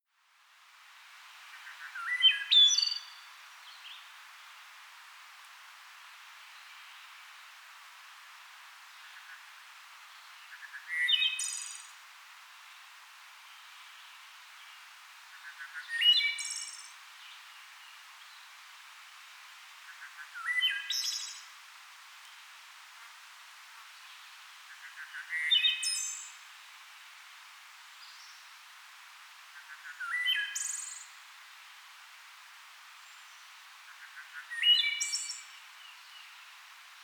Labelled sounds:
Wood Thrush (Hylocichla mustelina)
- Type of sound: song
- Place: Crow's Nest Natural Area Preserve, Stafford County, Virginia, United States
- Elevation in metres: 50
- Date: 2017-06-18 12:00
- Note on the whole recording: Field Number: VA2017 JRS 45